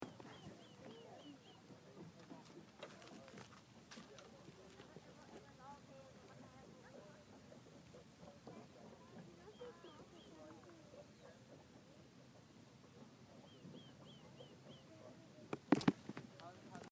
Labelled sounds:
Wrentit (Chamaea fasciata)
- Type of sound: call
- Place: Poway, San Diego County, California, United States
- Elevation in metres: 300
- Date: 2016-07-28 17:02
- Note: This vocalization was more of an incomplete song than a call, but since I seldom hear this, I though it best to record the sound while the Wrentit was still within range of sight and audio recording